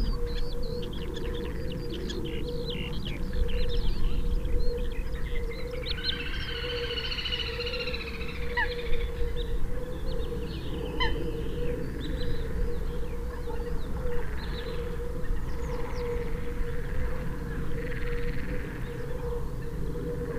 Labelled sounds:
Little Grebe (Tachybaptus ruficollis)
- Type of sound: song